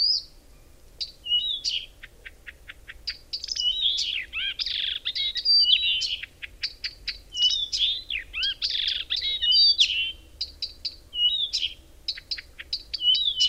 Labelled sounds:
Blyth's Reed Warbler (Acrocephalus dumetorum)